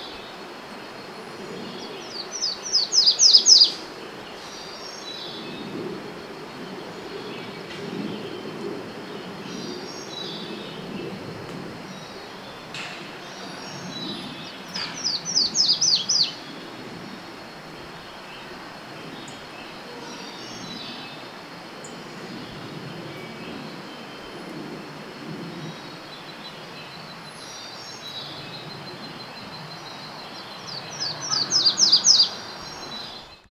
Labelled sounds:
Slate-throated Whitestart (Myioborus miniatus)
- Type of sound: song